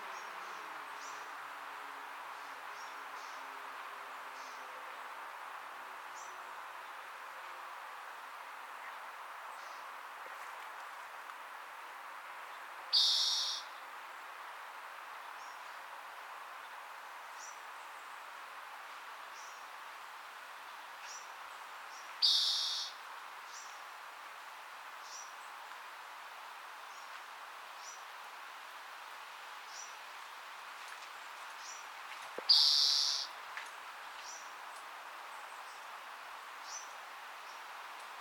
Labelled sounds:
Spotted Towhee (Pipilo maculatus)